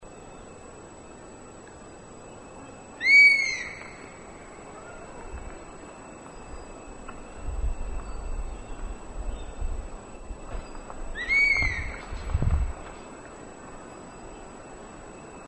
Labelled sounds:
Black Hawk-Eagle (Spizaetus tyrannus)
- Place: PN El Imposible, San Francisco Menendez, El Salvador
- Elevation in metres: 400
- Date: 2010-03-04 10:37